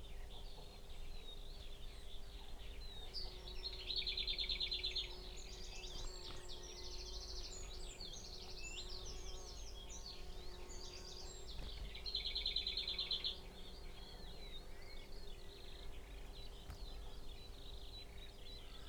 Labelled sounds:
Willow Warbler (Phylloscopus trochilus)